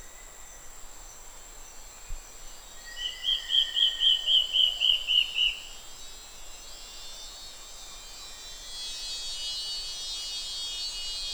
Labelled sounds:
Black-faced Antbird (Myrmoborus myotherinus)
- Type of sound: song